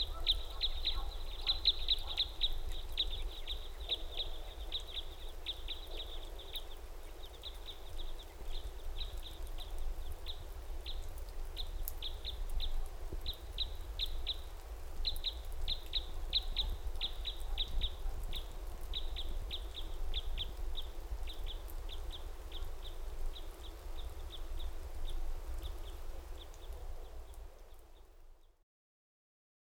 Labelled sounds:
Red Crossbill (Loxia curvirostra)